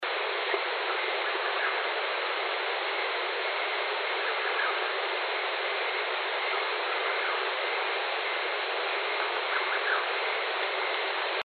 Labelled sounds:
Rufous Nightjar (Antrostomus rufus)
- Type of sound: song
- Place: San Francisco, Valle Grande, Jujuy., Argentina
- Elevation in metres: 1500
- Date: 2023-08-31 20:00